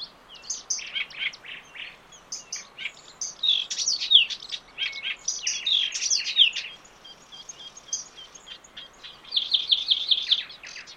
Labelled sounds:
Blyth's Reed Warbler (Acrocephalus dumetorum)
- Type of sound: song